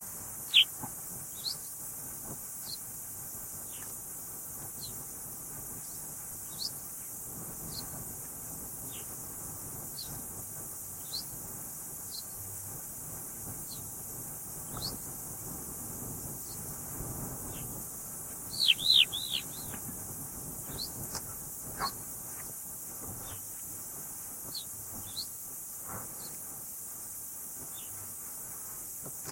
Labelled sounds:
Nicholson's Pipit (Anthus nicholsoni)
- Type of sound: call
- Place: Cradock, Stormberg District, Eastern Cape, South Africa
- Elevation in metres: 1200
- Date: 2016-04-16 14:00
- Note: Birds seen calling from a small Acacia Karoo tree